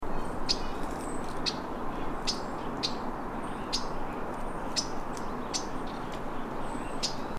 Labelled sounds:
Bewick's Wren (Thryomanes bewickii)
- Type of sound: call
- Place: Swan Lake, Victoria, Vancouver Island, BC, Canada
- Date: 2012-09-23 11:12